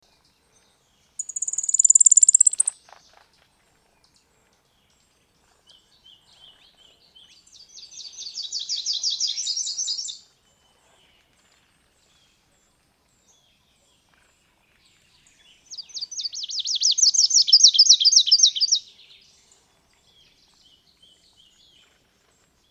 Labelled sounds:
Slate-throated Whitestart (Myioborus miniatus)
- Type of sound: call, song
- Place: Cerro Lucero, San Luis Potosí, Mexico
- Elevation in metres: 2100
- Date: 2016-06-07 07:40
- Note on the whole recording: a loud call series from a bird giving in response to pishing, and then songs from the same bird after it had moved off a bit. Habitat was tall pine-oak forest with a dense and tall understory